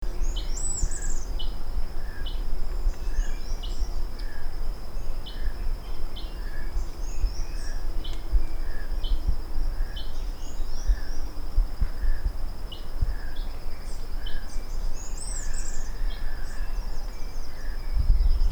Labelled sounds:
Ashy-headed Tyrannulet (Phyllomyias cinereiceps)
- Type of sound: song
- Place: Distrito Metropolitano de Quito, Pichincha, Parroquia Nanegalito, Nueva Granada, Hacienda Los Yumbos, Ecuador
- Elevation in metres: 1600
- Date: 2020-08-29 17:10